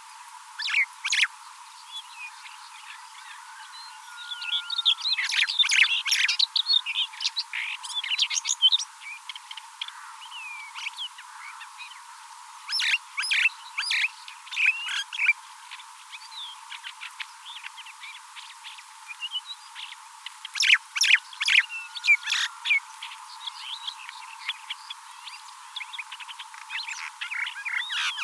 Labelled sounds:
Common Myna (Acridotheres tristis)
- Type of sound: song